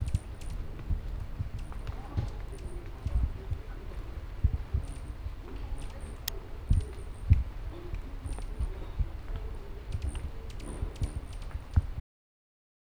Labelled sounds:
Allen's Hummingbird (Selasphorus sasin)